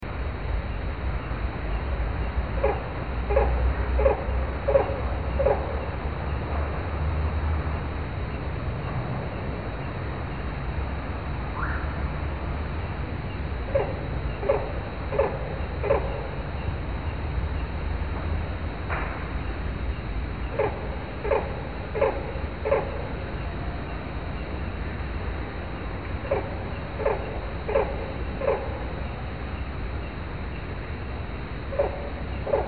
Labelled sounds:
Great Blue Turaco (Corythaeola cristata)
- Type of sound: call
- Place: Rondo Retreat (Lower garden), Kakamega Forest, Kenya
- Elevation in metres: 1600
- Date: 2016-11-14 18:30
- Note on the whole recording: Call of bird going to roost in large forest tree